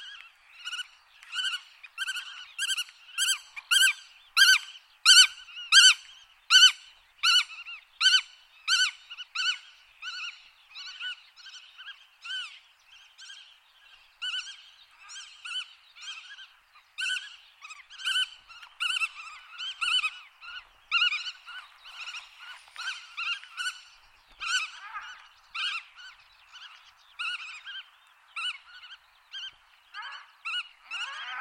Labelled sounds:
Black-tailed Godwit (Limosa limosa)